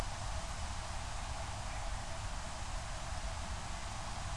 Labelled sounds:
Little Bittern (Ixobrychus minutus)
- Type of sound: nocturnal flight call
- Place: Arrondissement de Paris (near Paris), Département de Paris, Île-de-France, France
- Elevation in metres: 90
- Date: 2023-08-28 23:30